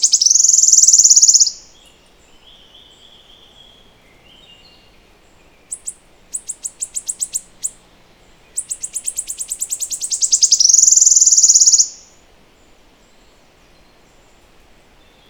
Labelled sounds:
Wood Warbler (Phylloscopus sibilatrix)
- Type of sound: song